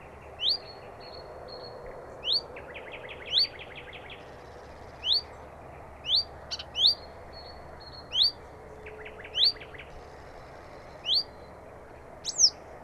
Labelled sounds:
Marsh Warbler (Acrocephalus palustris)
- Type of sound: song